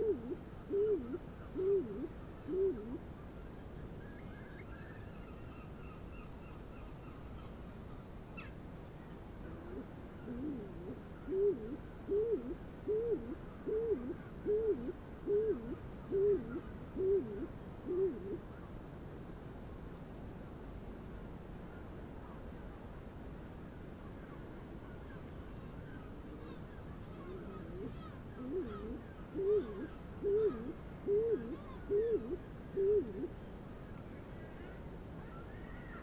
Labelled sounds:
Stock Dove (Columba oenas)
- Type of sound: call